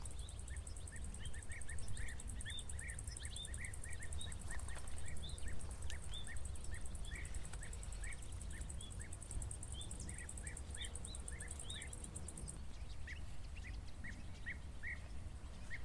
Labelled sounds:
European Bee-eater (Merops apiaster)
- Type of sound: call
- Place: Alt Camp (near El Pla de Santa Maria), Tarragona, Catalunya, Spain
- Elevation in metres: 320
- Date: 2020-08-11 10:30
- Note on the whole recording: shortened intervals; some background noise